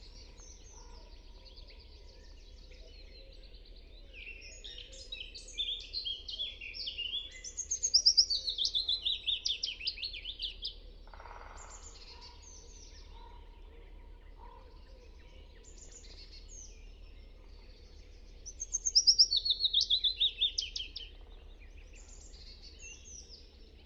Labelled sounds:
Willow Warbler (Phylloscopus trochilus)
- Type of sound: song
- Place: Häcklebergsviken, Trögden, Uppsala län, Sweden
- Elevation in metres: 0
- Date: 2023-05-11 05:22